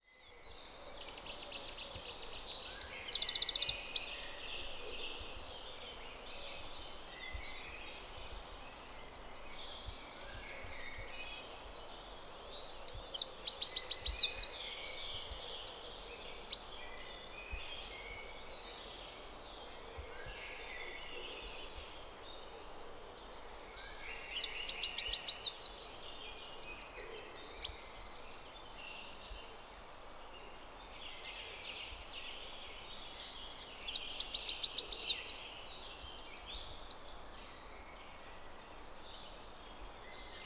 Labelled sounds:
Eurasian Wren (Troglodytes troglodytes)
- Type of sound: song
- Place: El Cerrato (near Cobos de Cerrato), Palencia, Castilla y León, Spain
- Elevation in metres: 800
- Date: 2024-04-09 9:50
- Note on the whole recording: Male singing at full power from a bush